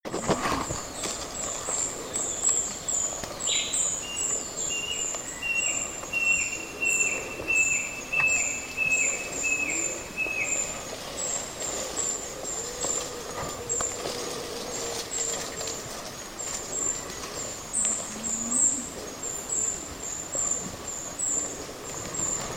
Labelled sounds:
Yellow-capped Pygmy Parrot (Micropsitta keiensis)
- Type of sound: call
- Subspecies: keiensis
- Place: Lake Murray, Middle Fly, Western Province, Papua New Guinea
- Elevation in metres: 40
- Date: 2016-06-11 09:00